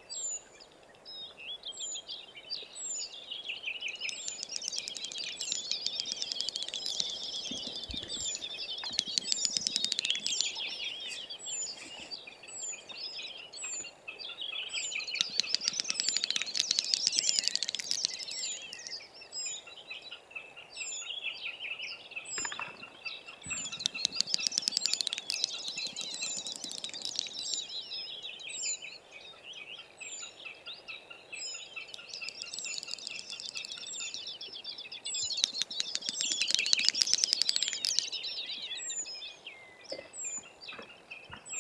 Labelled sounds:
Great Snipe (Gallinago media)
- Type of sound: lekking display male